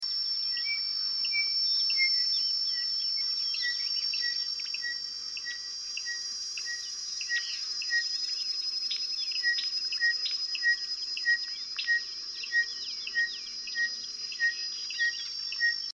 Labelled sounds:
Pririt Batis (Batis pririt)
- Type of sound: song
- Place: Witsand, South Africa
- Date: 2006-12-22